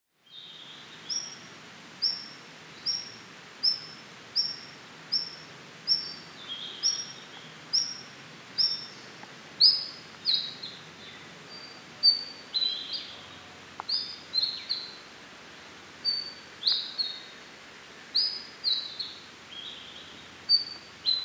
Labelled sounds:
Rufous-gorgeted Flycatcher (Ficedula strophiata)
- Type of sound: song
- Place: near Mangengoth, Helambu region, Nepal
- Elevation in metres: 3300
- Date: 2023-03-09 08:30